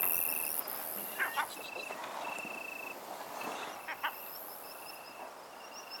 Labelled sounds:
Yellow-legged Gull (Larus michahellis)
- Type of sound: flight call
- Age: adult
- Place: Arrondissement des Sables-d'Olonne (near La Faute-sur-Mer), Vendée, Pays de la Loire, France
- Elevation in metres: 0
- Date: 2021-08-16 21:30